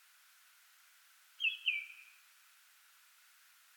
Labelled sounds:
Common Greenshank (Tringa nebularia)
- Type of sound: call, flight call, nocturnal flight call
- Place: Uppsala, Sweden
- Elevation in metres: 10
- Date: 2021-05-04 02:00